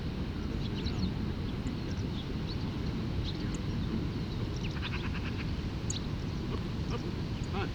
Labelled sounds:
Rustic Bunting (Emberiza rustica)
- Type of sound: flight call
- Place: Horns Båtvarv, Sweden
- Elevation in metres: 5
- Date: 2023-09-24 08:42